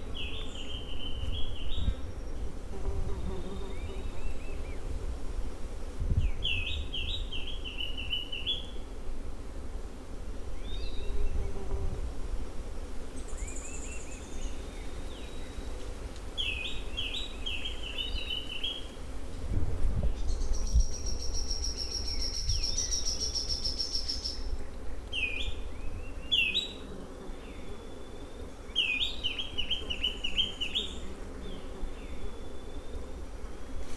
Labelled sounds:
Greenish Schiffornis (Schiffornis virescens)
- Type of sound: song